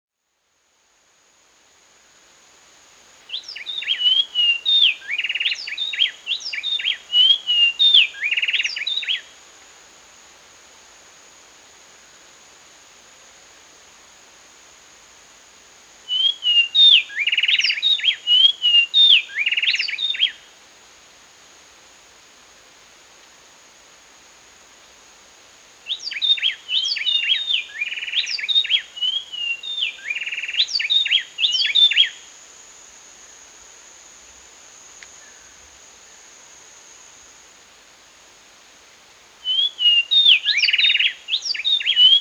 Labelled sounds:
Rufous-breasted Wren (Pheugopedius rutilus)
- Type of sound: song
- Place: Henri Pittier Nat. Park, Venezuela
- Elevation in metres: 300